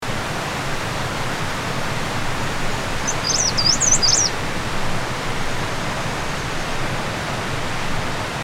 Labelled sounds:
Grey-hooded Warbler (Phylloscopus xanthoschistos)
- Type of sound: song
- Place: Mandala Pass, Arunachal Pradesh, India
- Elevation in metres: 1700
- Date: 2011-04-15 15:00